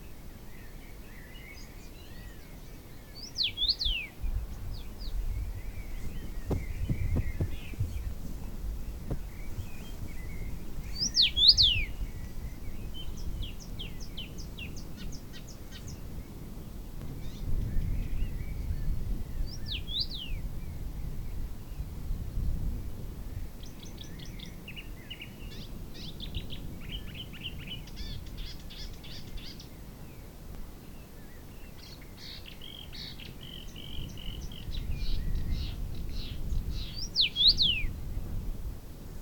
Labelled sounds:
Common Rosefinch (Carpodacus erythrinus)
- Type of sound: song
- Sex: male
- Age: adult
- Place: The old railway bridge (near Skive), Skive Municipality, Central Denmark Region, Denmark
- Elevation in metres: 0
- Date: 2020-06-13 22:36
- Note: Singing from inside a thick bush